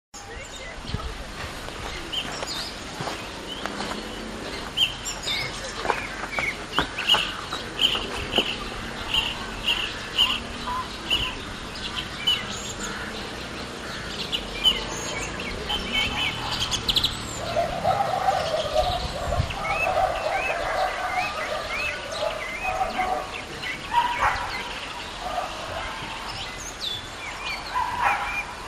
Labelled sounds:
Song Thrush (Turdus philomelos)
- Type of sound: song
- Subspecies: philomelos
- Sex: male
- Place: Toky, Pidvolochys'kyi district, Ternopil's'ka oblast, Ukraine
- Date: 2017-03-22 18:51
- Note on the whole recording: This Thrush appears repeatedly in the evening, and sing his wonderful songs